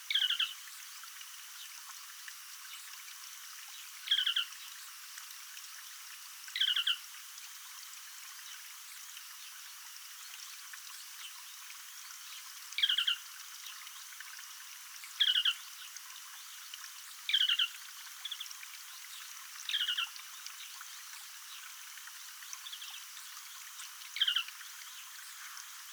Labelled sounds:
Magellanic Tapaculo (Scytalopus magellanicus)
- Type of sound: song